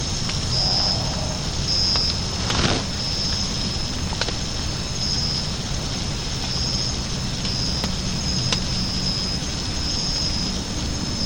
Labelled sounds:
Great Potoo (Nyctibius grandis)
- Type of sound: song
- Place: Hacienda Guáquira, San Felipe, Yaracuy, Venezuela
- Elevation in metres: 130
- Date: 2016-02-25 05:16
- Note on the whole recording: Madrugada lluviosa, tercera noche después de luna llena, borde de bosque húmedo